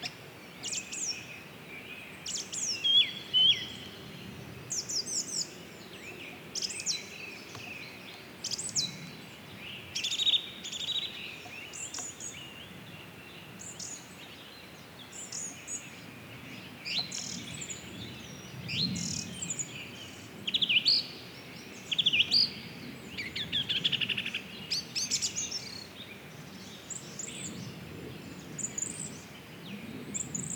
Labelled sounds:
Song Thrush (Turdus philomelos)
- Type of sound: song